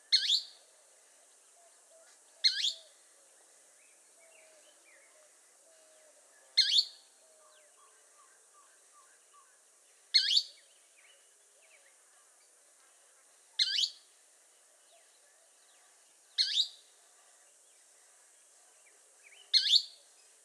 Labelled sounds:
Thick-billed Kingbird (Tyrannus crassirostris)
- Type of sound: call